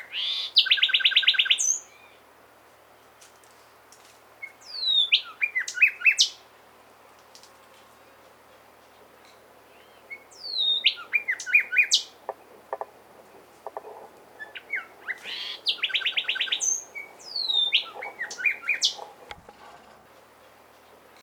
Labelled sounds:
Sinaloa Wren (Thryophilus sinaloa)
- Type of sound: song